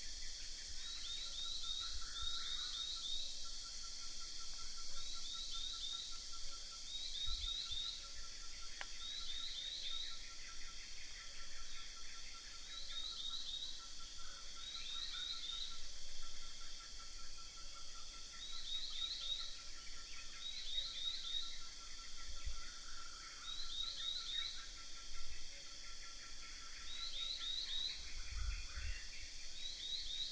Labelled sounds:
Red-bellied Paradise Flycatcher (Terpsiphone rufiventer)
- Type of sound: call